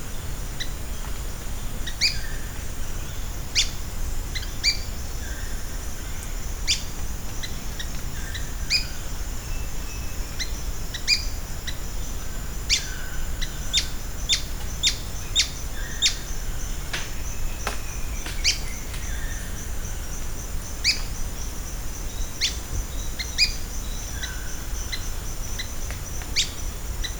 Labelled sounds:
Ochre-bellied Flycatcher (Mionectes oleagineus)
- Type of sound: song